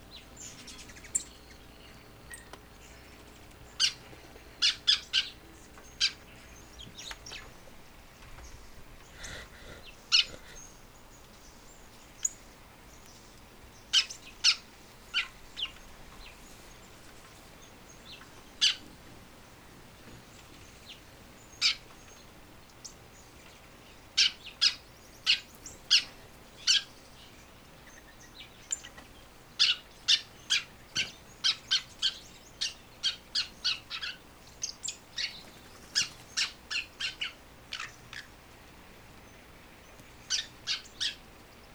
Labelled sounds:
Canyon Towhee (Melozone fusca)